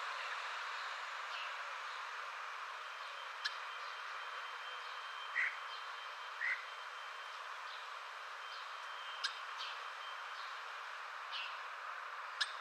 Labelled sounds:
Spotless Starling (Sturnus unicolor)
- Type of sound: song